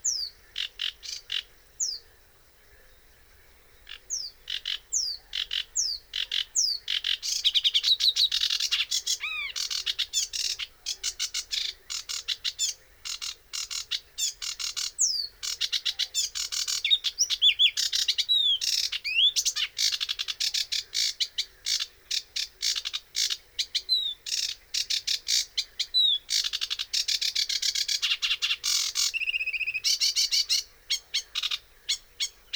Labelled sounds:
Sedge Warbler (Acrocephalus schoenobaenus)
- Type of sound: song